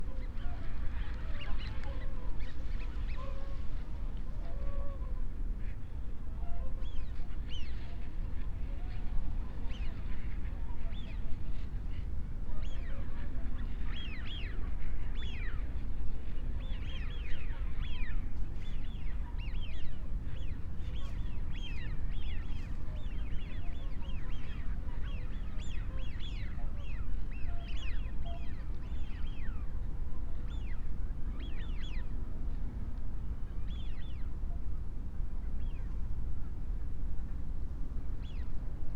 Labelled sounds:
Eurasian Wigeon (Mareca penelope)
- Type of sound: call, flight call
- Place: Caerlaverock WWT, Dumfriesshire, Scotland, United Kingdom
- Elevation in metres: 10
- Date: 2022-01-30 14:13